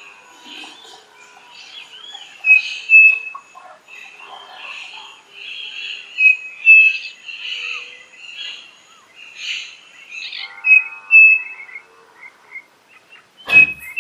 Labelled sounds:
Striped Cuckoo (Tapera naevia)
- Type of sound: song